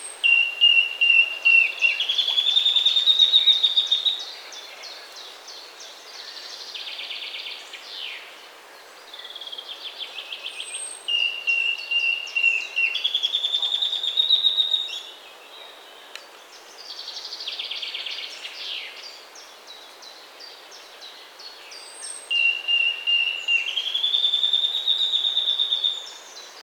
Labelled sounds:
Eurasian Blackcap (Sylvia atricapilla)
- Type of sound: song, abberant
- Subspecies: atricapilla
- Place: Benkenteich, near Torgau, Sachsen, Germany
- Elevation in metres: 100
- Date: 2007-06-24 11:30